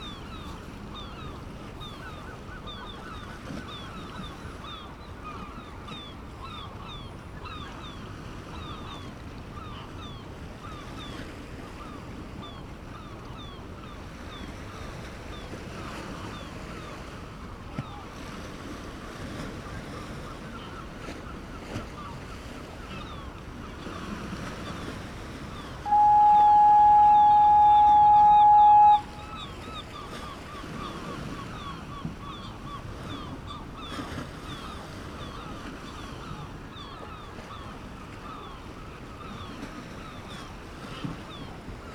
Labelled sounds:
European Herring Gull (Larus argentatus)
- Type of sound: call, flight call
- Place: Scarborough District (near Whitby), North Yorkshire, England, United Kingdom
- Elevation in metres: 0
- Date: 2016-04-08 10:20
- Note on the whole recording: Herring gull calls ... not filtered ... open lavaliers either side of a sandwich box ... plenty of background noise ... waves ... automated warning signal ... gulls loafing on pier railings